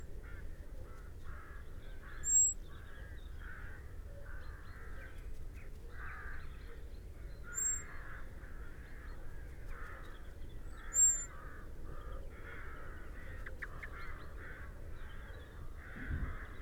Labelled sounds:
Common Blackbird (Turdus merula)
- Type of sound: call
- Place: Ryedale District (near Helperthorpe), North Yorkshire, England, United Kingdom
- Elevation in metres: 80
- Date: 2016-01-24 08:05